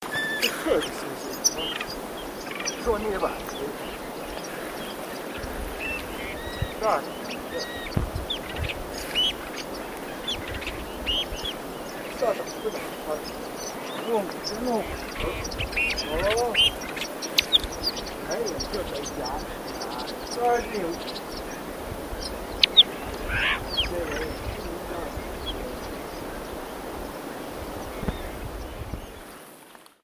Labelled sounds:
White-rumped Snowfinch (Onychostruthus taczanowskii)
- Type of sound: call
- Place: Yushu Zangzuzizhizhou, Qinghai Sheng, China
- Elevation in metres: 4200
- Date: 2018-09-28 09:30